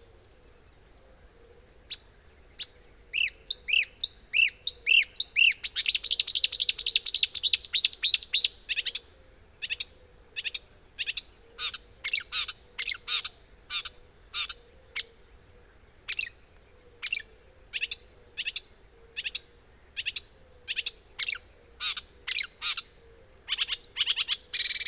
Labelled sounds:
Marsh Warbler (Acrocephalus palustris)
- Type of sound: song